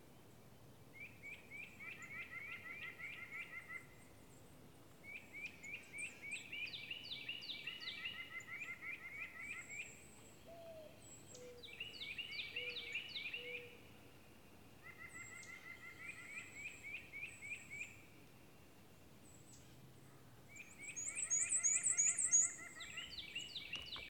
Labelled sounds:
Black-and-white Warbler (Mniotilta varia)
- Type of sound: song